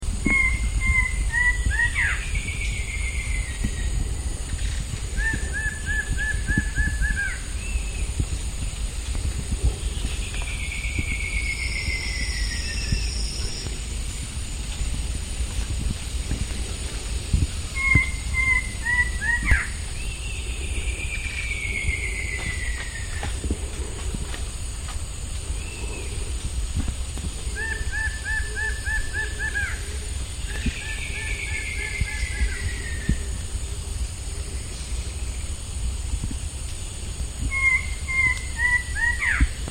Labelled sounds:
Mouse-colored Antshrike (Thamnophilus murinus)
- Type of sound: song
- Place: Yuturi Lodge, Orellana, Ecuador
- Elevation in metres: 200
- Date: 2007-07-05 15:00